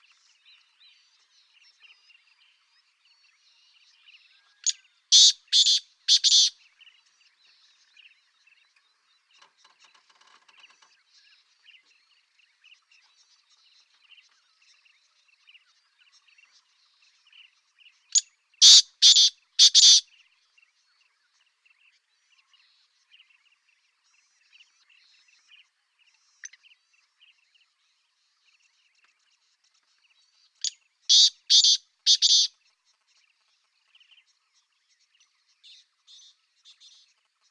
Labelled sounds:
Black Francolin (Francolinus francolinus)
- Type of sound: song